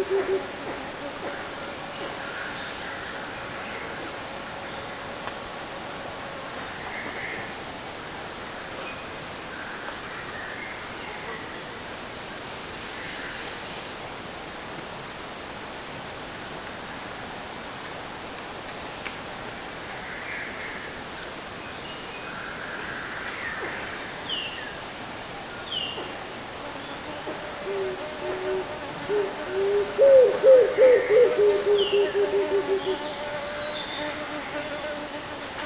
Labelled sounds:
Eastern Bronze-naped Pigeon (Columba delegorguei)
- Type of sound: song